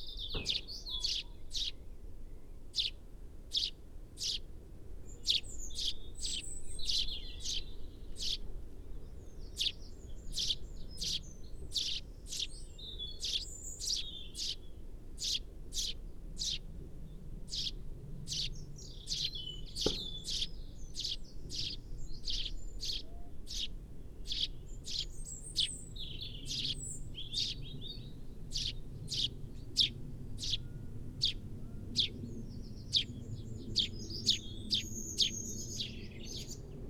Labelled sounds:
Eurasian Tree Sparrow (Passer montanus)
- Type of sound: call